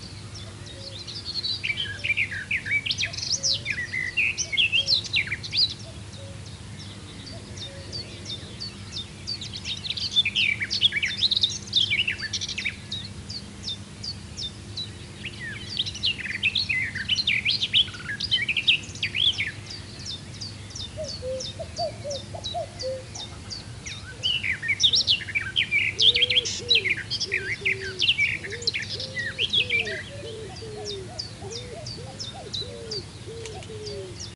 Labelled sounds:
Garden Warbler (Sylvia borin)
- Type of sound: song